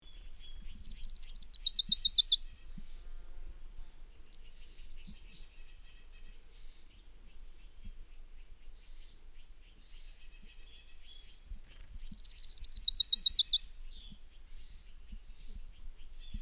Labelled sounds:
Colima Warbler (Leiothlypis crissalis)
- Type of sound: song
- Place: Boot Springs Trail, Big Bend National Park, Brewster Co., Texas, United States
- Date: 2009-05-18 08:30